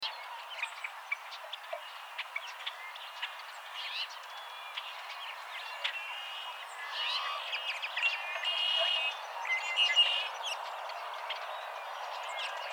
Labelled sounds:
Red-winged Blackbird (Agelaius phoeniceus)
- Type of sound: song
- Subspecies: gubernator
- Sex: male
- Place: Laguna Chiconahuapan, Mexico
- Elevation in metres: 2600
- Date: 2015-03-15 06:57